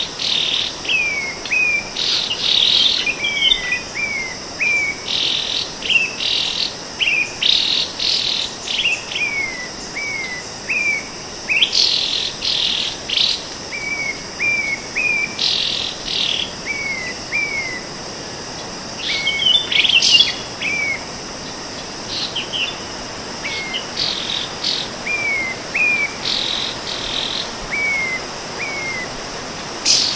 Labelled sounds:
Sumatran Babbler (Pellorneum buettikoferi)